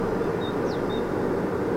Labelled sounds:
Great Tit (Parus major)
- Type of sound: song
- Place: Grabels, Hérault, Occitanie, France
- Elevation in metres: 100
- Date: 2021-02-03 04:00
- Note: Looks like a tit, alternative song of parus major or periparus ater with a flight call?